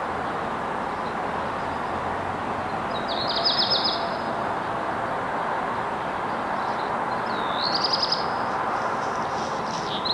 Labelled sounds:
Black Redstart (Phoenicurus ochruros)
- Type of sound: song